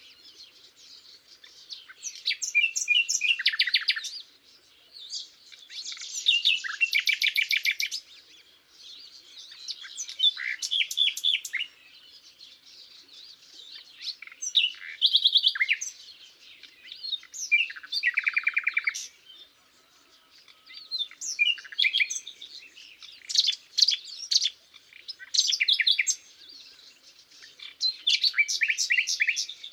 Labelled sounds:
Common Nightingale (Luscinia megarhynchos)
- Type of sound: song